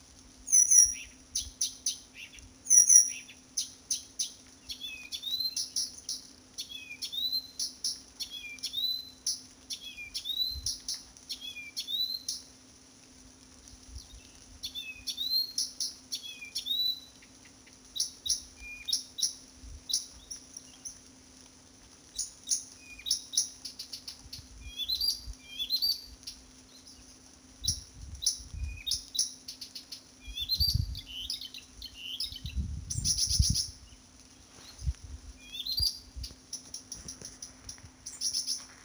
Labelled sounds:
Blyth's Reed Warbler (Acrocephalus dumetorum)
- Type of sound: song